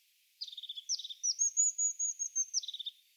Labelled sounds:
European Crested Tit (Lophophanes cristatus)
- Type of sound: song
- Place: Neustadt bei Coburg, Oberfranken, Bayern, Germany
- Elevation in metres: 340
- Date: 2022-03-30 18:30